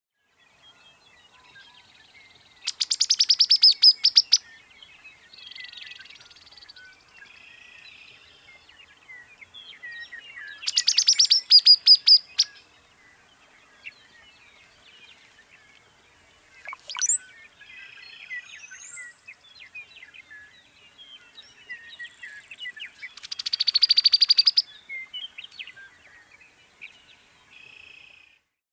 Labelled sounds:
Brown-headed Cowbird (Molothrus ater)
- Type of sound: call
- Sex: female, male
- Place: Fort Pierre National Grasslands, South Dakota, United States
- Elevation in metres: 600
- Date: 2015-05-26 06:29
- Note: female on on fence post called, two males joined her briefly and one called once, the males then left